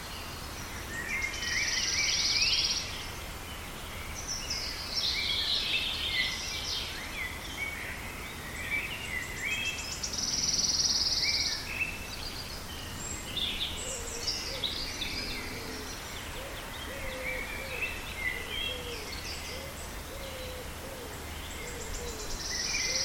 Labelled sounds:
Wood Warbler (Phylloscopus sibilatrix)
- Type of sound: song